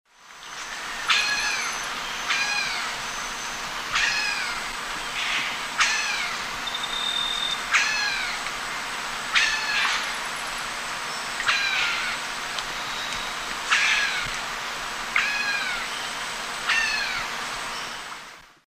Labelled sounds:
Amazonian Barred Woodcreeper (Dendrocolaptes certhia)
- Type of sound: call, calls
- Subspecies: radiolatus
- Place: Sucumbíos: Imuyacocha (Lagartococha), Ecuador
- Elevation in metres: 190